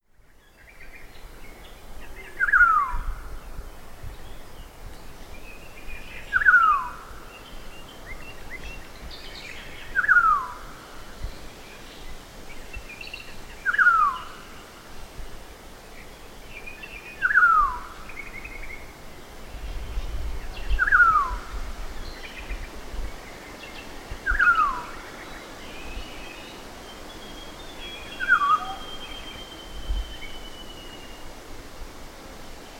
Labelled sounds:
Timor Oriole (Oriolus melanotis)
- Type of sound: song
- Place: Fatumnasi Forest, Indonesia
- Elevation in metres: 1400
- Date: 2016-10-14 09:00
- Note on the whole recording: "Timor Oriole"